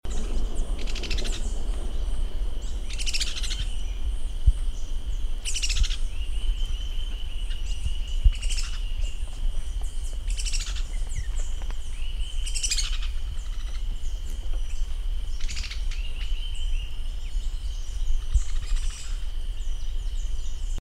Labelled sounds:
Yellow-eared Woodpecker (Veniliornis maculifrons)
- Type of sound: song
- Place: Marliéria, Marliéria, Minas Gerais, Brazil
- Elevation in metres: 550
- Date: 2015-07-31 13:00